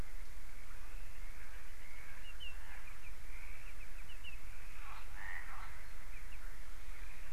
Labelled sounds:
Common Greenshank (Tringa nebularia)
- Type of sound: nocturnal flight call
- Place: Arrondissement d'Arles (near Arles), Bouches-du-Rhone, Provence-Alpes-Côte d'Azur, France
- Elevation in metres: 0
- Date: 2024-04-06 03:00